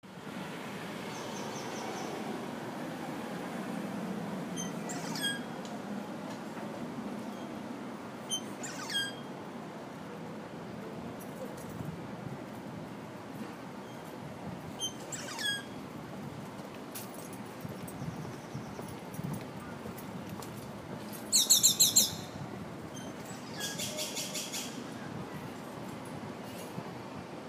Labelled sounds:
Greater Antillean Grackle (Quiscalus niger)
- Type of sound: alarm call, call, song
- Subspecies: caymanensis
- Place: George Town, United Kingdom
- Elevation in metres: 10
- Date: 2017-04-29 15:00